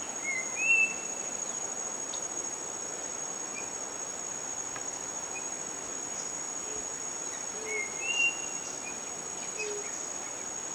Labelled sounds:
Waller's Starling (Onychognathus walleri)
- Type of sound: call